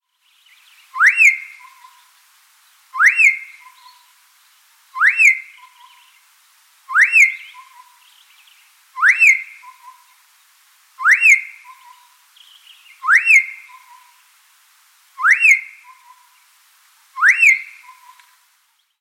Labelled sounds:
Southern Boubou (Laniarius ferrugineus)
- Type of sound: duet
- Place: Sibuya Private Reserve, Port Alfred, Western District, Eastern Cape, South Africa
- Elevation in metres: 40
- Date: 2016-08-06 09:18
- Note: Bird calling "wheeu", answered by "boubou" in the background